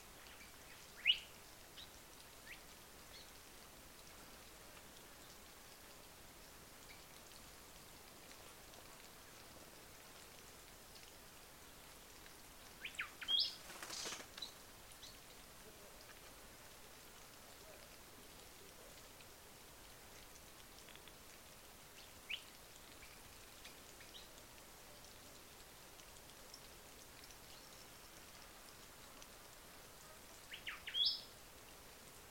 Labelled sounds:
Mangrove Golden Whistler (Pachycephala melanura)
- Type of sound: song